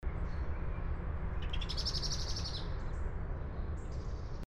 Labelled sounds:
Common Blackbird (Turdus merula)
- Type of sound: alarm call
- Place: National Gardens Athens, Greece
- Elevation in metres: 70
- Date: 2017-03-17 07:00